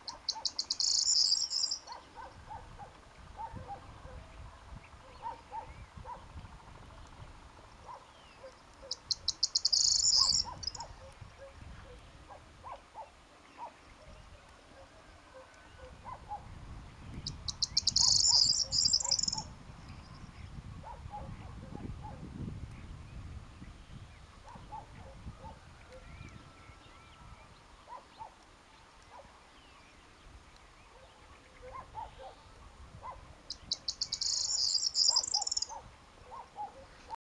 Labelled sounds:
Corn Bunting (Emberiza calandra)
- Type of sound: song